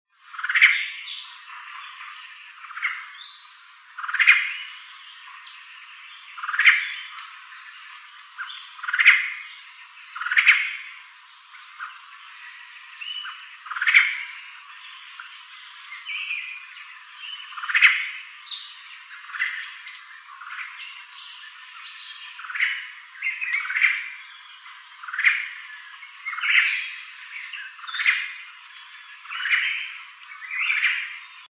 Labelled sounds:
Collared Babbler (Gampsorhynchus torquatus)
- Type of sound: call
- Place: Tambon Nam Nao, Amphoe Nam Nao, Chang Wat Phetchabun, Thailand
- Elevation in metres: 850
- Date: 2017-01-11 11:00